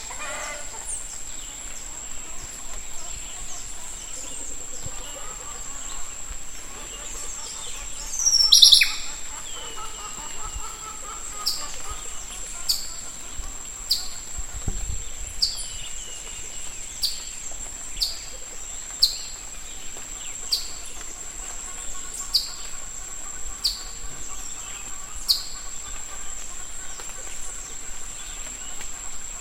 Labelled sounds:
Bay Wren (Cantorchilus nigricapillus)
- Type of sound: song type